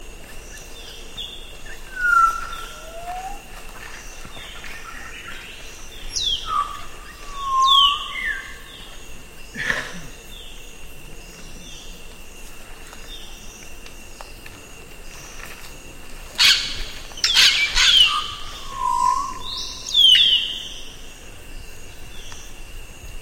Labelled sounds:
Grey Parrot (Psittacus erithacus)
- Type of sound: call
- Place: Bobiri Butterfly Reserve, Ghana
- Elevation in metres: 240
- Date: 2016-11-21 07:00